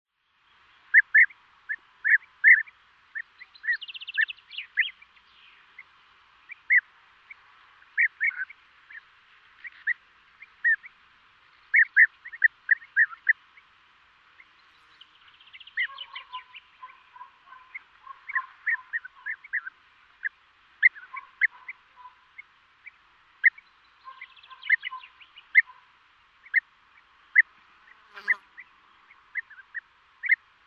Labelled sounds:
European Bee-eater (Merops apiaster)
- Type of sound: call
- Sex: female, male
- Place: sieradzki, województwo łódzkie, Poland
- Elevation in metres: 150
- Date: 2019-05-27 14:00
- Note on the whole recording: About 5 birds in the flight